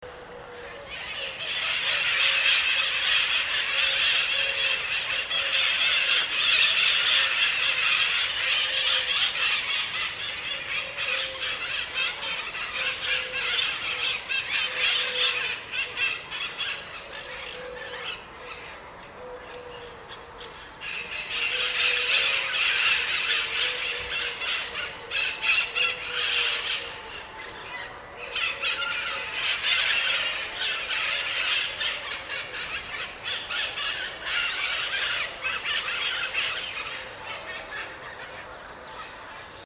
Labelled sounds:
Red-masked Parakeet (Psittacara erythrogenys)
- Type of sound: call
- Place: Jardí Botànic de la Universitat de València, Comunidad Valenciana, Spain
- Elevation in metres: 20
- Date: 2019-06-23 20:29